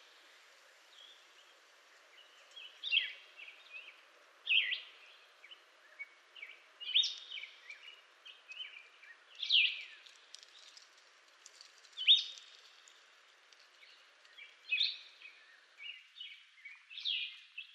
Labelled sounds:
Plumbeous Vireo (Vireo plumbeus)
- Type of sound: song